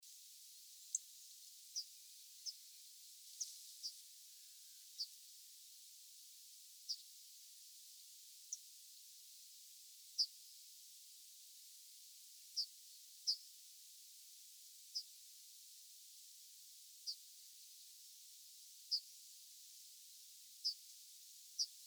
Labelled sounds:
Yellowhammer (Emberiza citrinella)
- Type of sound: call, flight call, contact
- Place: Gebrande Kamp, Milsbeek, Netherlands
- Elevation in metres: 10
- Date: 2018-08-15 08:10